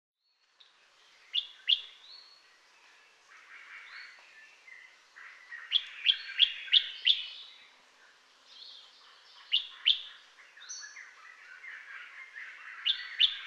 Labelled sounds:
Brown-headed Apalis (Apalis alticola)
- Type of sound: song
- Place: Mutinondo Wilderness area, Northern Province, Zambia
- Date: 2016-09-14 06:00